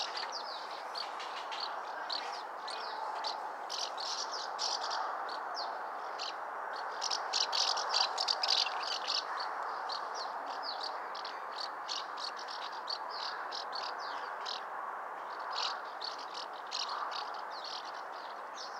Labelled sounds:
Common House Martin (Delichon urbicum)
- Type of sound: flight call